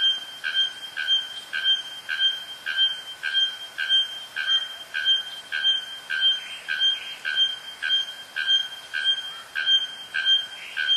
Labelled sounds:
Bare-throated Bellbird (Procnias nudicollis)
- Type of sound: song